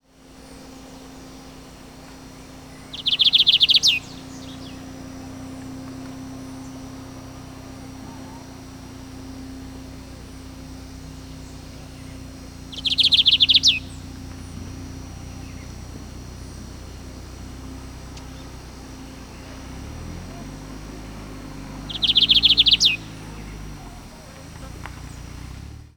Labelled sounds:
Lined Seedeater (Sporophila lineola)
- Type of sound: song
- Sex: male
- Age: adult
- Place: Floresta Estadual Edmundo Navarro de Andrade (FEENA), Rio Claro, São Paulo, Brazil
- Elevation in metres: 650
- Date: 2019-12-28 12:33